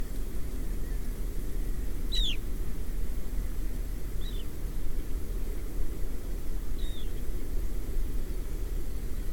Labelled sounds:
Arctic Tern (Sterna paradisaea)
- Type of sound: flight call, nocturnal flight call
- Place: Filey, North Yorkshire, England, United Kingdom
- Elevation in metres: 40
- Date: 2020-08-09 03:15